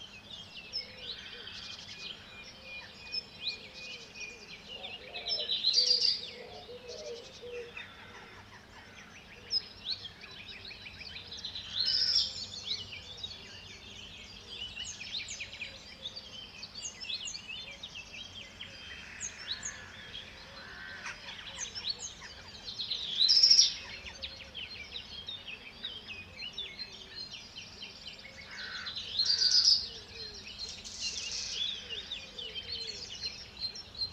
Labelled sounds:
Black Redstart (Phoenicurus ochruros)
- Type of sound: song